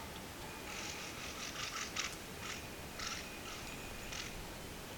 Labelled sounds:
Mistle Thrush (Turdus viscivorus)
- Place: Arrondissement de Mulhouse (near Hagenthal-le-Haut), Haut-Rhin, Grand Est, France
- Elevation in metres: 380
- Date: 2024-02-20 02:18